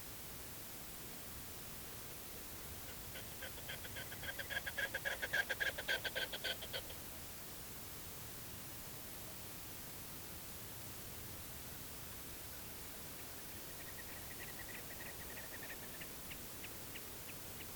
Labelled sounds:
Magellanic Snipe (Gallinago magellanica)
- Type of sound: drumming, song
- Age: adult
- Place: Cape Pembroke, East Falkland, United Kingdom
- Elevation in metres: 10
- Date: 2020-12-11 21:30